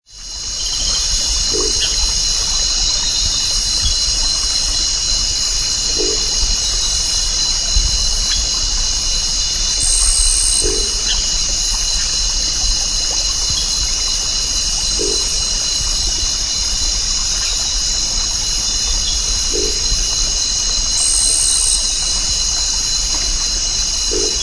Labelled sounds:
Crested Owl (Lophostrix cristata)
- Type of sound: song
- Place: Manu Wildlife Centre, Madre de Dios, Peru
- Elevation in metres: 260
- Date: 2010-10-10 20:35